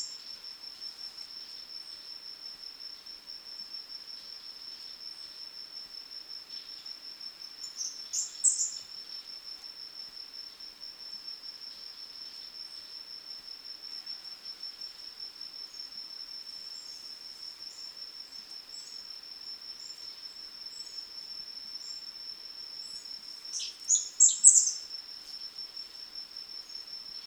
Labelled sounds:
Roraiman Flycatcher (Myiophobus roraimae)
- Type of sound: song